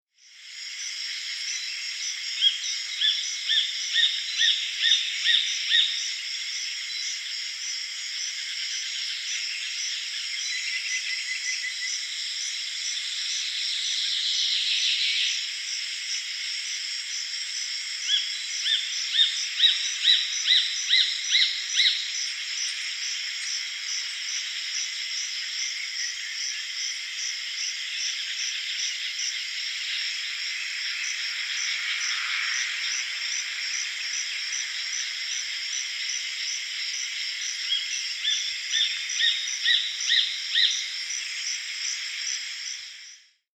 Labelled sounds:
Roadside Hawk (Rupornis magnirostris)
- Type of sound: call
- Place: Bellavista reserve, Victoria, Caldas, Colombia
- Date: 2009-12-27 17:30